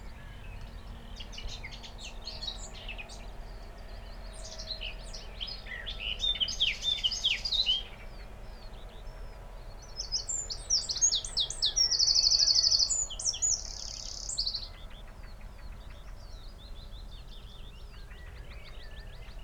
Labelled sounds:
Eurasian Blackcap (Sylvia atricapilla)
- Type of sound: song